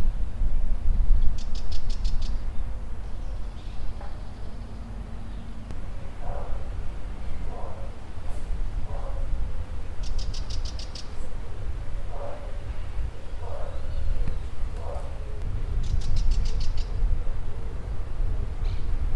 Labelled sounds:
Sardinian Warbler (Curruca melanocephala)